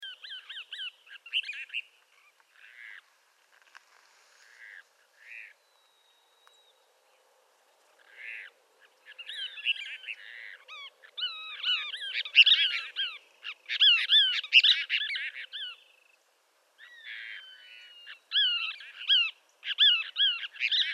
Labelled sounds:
Cassin's Kingbird (Tyrannus vociferans)
- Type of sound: call, dawn song
- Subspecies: vociferans
- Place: San Bernardino National Wildlife Refuge, Cochise County, Arizona, United States
- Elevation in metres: 1100
- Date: 2020-09-20 06:43